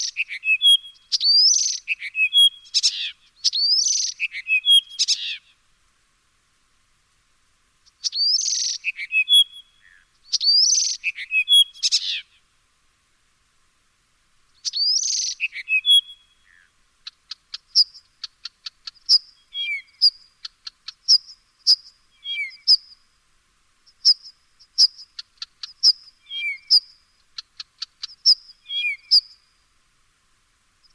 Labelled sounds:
Blyth's Reed Warbler (Acrocephalus dumetorum)
- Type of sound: song